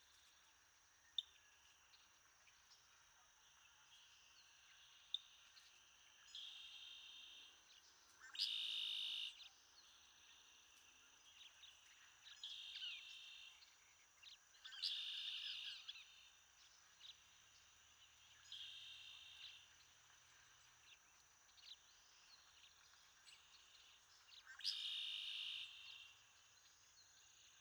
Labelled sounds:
Red-winged Blackbird (Agelaius phoeniceus)
- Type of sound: song